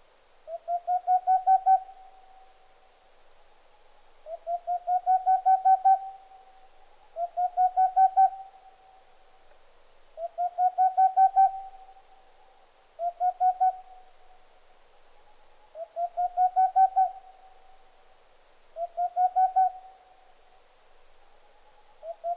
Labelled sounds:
Boreal Owl (Aegolius funereus)
- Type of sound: song